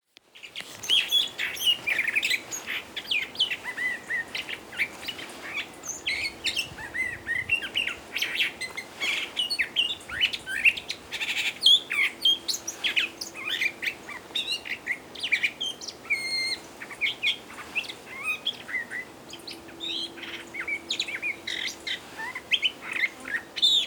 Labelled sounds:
Long-billed Thrasher (Toxostoma longirostre)
- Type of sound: song
- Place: Santa Ana National Wildlife Refuge, Texas, United States
- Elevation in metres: 30
- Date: 2022-02-23 10:14